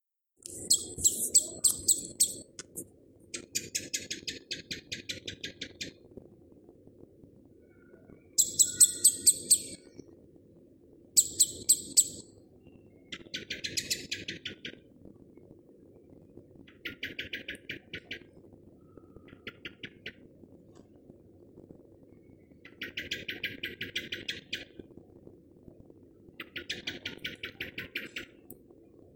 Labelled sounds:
Common Blackbird (Turdus merula)
- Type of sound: song
- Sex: male
- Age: adult
- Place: Albrecht-Thaer-Weg, Göttingen, Germany
- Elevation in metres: 170
- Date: 2020-05-25 07:00
- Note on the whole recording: Very nice call of a male doing a series of territorial displays including moving very fast the wings raise the head feathers and make constant attacks against a Cyanistes coeruleus. Also He flew to another tree and was also delivering this call. I consider that the call was territorial